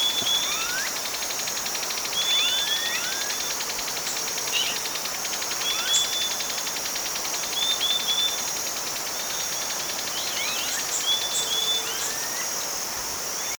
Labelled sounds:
Olivaceous Woodcreeper (Sittasomus griseicapillus)
- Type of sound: rattles